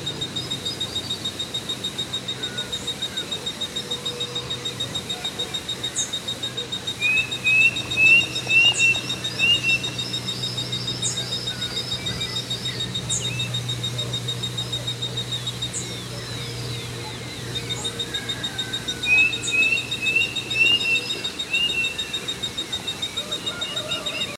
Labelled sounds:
Striped Cuckoo (Tapera naevia)
- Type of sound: song